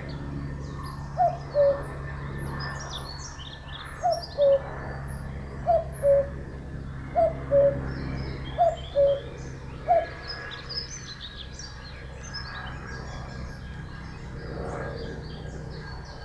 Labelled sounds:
Common Cuckoo (Cuculus canorus)
- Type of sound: song